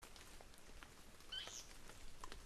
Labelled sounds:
Magdalena Tapaculo (Scytalopus rodriguezi)
- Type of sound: call
- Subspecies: yariguiorum
- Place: Reinita Cielo Azul ProAves Reserve, Santander, Colombia
- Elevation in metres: 1400
- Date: 2013-02-01 14:30